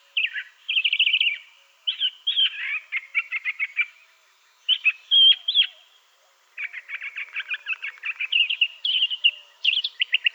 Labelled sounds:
Crissal Thrasher (Toxostoma crissale)
- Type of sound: song